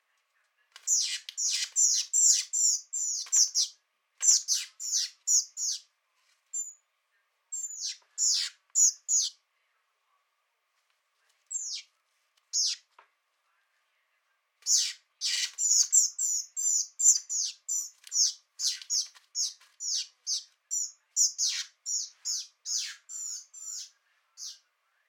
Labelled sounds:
Spotted Flycatcher (Muscicapa striata)
- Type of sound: alarm call, call
- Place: Straumsbukta SNI, Norway
- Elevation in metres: 10
- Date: 2020-09-02 11:30
- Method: field recording, in the hand
- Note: Recorded during bird ringing/banding, distress call